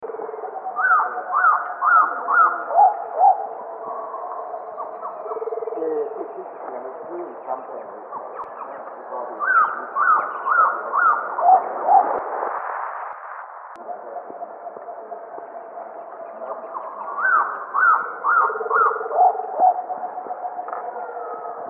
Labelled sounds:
Running Coua (Coua cursor)
- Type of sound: call
- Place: Ifaty (Mossa park), ca 26 km N of Toliara, Toliara Prov., Madagascar
- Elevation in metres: 20
- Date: 2010-11-06 5:04